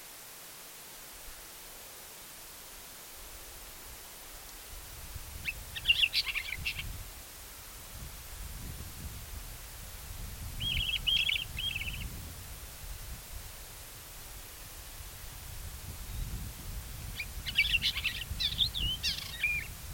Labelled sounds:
White-crowned Wheatear (Oenanthe leucopyga)
- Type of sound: song